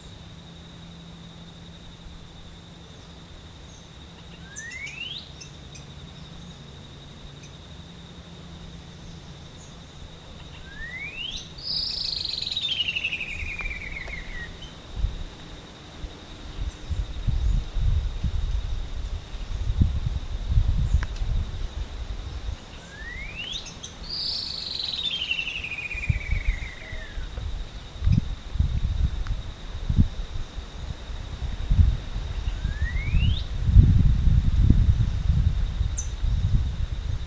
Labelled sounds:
Black-winged Saltator (Saltator atripennis)
- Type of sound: song